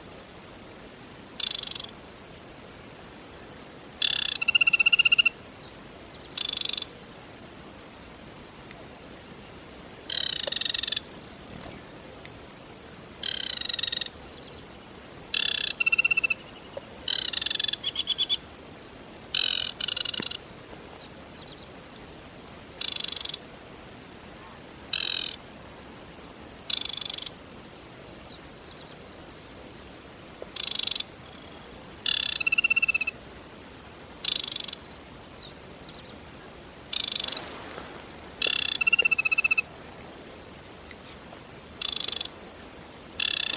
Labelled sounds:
Aquatic Warbler (Acrocephalus paludicola)
- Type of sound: song